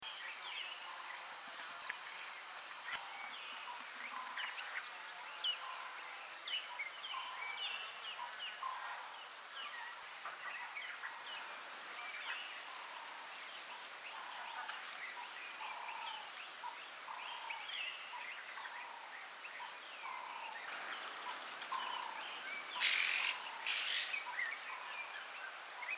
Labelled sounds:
Red-billed Oxpecker (Buphagus erythrorynchus)
- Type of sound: call
- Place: Mkhuze Game Reserve, Kwazulu-Natal, South Africa
- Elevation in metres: 120
- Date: 2019-11-05 16:19